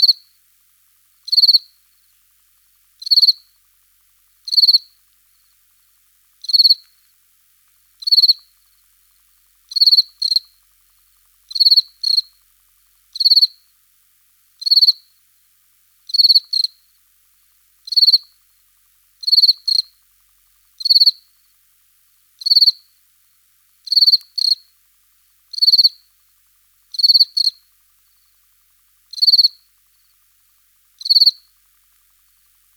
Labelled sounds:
Teleogryllus mitratus
- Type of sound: calling song